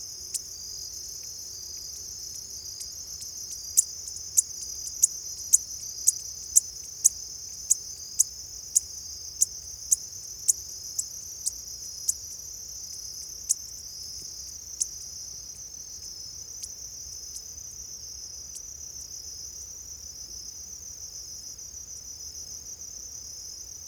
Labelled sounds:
White-tailed Goldenthroat (Polytmus guainumbi)
- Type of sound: song
- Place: Estação Imunana, Guapimirim, Rio de Janeiro, Brazil
- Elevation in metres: 0
- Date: 2021-07-10 10:30